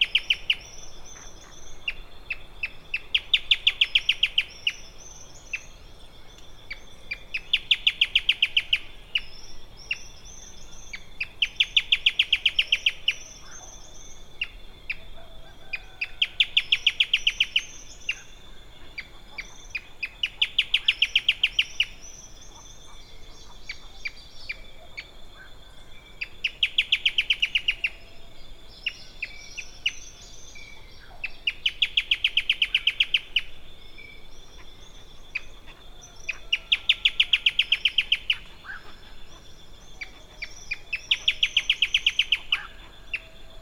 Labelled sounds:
Band-tailed Hornero (Furnarius figulus)
- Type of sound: dawn song